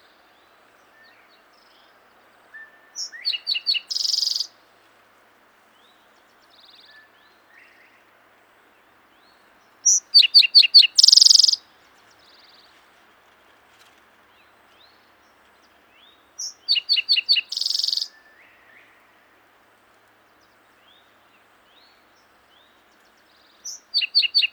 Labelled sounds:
Eastern Towhee (Pipilo erythrophthalmus)
- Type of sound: song
- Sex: male
- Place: Pine Flatwoods Trail, Merritt Island NWR, Brevard County, Florida, United States
- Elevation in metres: 0
- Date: 2014-06-05 04:12
- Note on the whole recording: scrub habitat